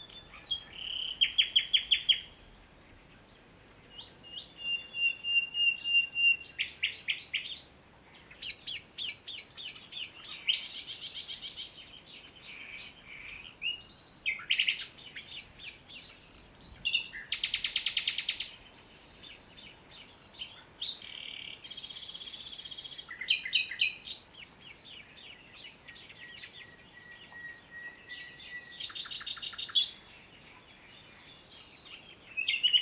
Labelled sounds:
Common Nightingale (Luscinia megarhynchos)
- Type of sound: song